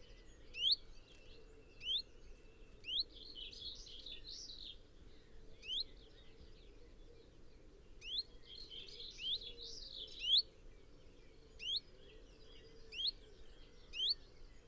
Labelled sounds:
Common Chiffchaff (Phylloscopus collybita)
- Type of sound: call